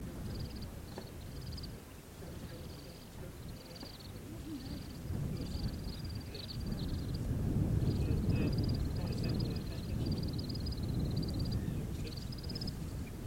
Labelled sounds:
Temminck's Stint (Calidris temminckii)
- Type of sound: call, flight call
- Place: Baatsagaan, Bayankhongor, Mongolia
- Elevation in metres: 1300
- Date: 2017-05-27 09:00